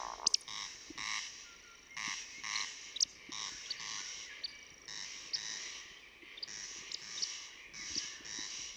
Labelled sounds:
Eurasian Woodcock (Scolopax rusticola)
- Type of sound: alarm call, call, flight call
- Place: Matsalu National Park, Ridala Parish, Läänemaa, Estonia
- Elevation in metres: 0
- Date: 2020-07-07 21:30